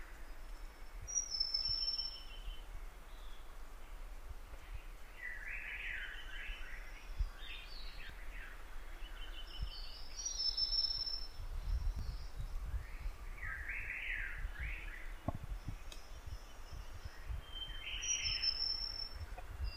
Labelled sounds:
Pygmy Flycatcher (Ficedula hodgsoni)
- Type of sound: song
- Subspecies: hodgsoni
- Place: Yongkola, Bhutan
- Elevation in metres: 1900
- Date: 2014-04-14 09:30